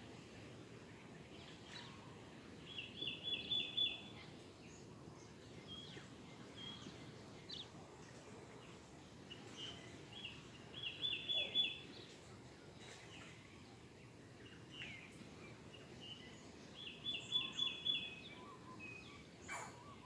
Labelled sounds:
Broad-billed Flycatcher (Myiagra ruficollis)